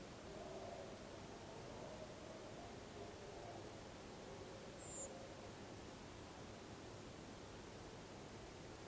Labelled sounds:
Redwing (Turdus iliacus)
- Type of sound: call, flight call, nocturnal flight call
- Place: Filey, North Yorkshire, England, United Kingdom
- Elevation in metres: 50
- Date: 2024-02-23 23:30